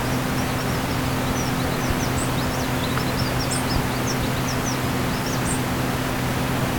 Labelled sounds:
Spectacled Whitestart (Myioborus melanocephalus)
- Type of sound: song
- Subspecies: ruficoronatus
- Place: Reserva Pasachoa, Pichincha, Ecuador
- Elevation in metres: 3250
- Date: 1991-02-17